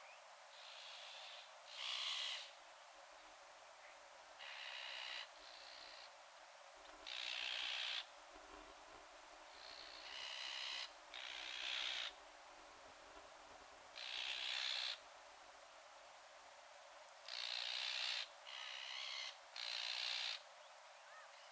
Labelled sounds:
Iberian Magpie (Cyanopica cooki)
- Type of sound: call